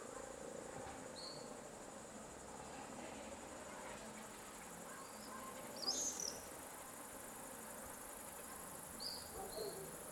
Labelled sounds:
Common Swift (Apus apus)
- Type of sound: call